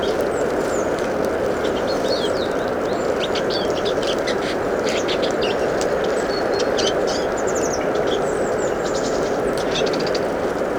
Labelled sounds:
Eurasian Siskin (Spinus spinus)
- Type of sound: call
- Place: Stavtrup, Aarhus Municipality, Central Denmark Region, Denmark
- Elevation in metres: 10
- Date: 2023-12-01 15:00